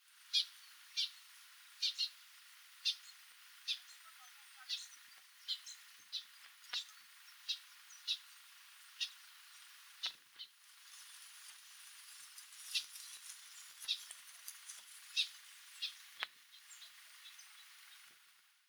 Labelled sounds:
Brown Twinspot (Clytospiza monteiri)
- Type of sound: call
- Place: Nsele, Kinshasa, Congo (Democratic Republic)
- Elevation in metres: 280
- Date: 2016-05-28 12:00
- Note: A single bird calling repeatedly - typical of the species - while in a mango tree, before moving on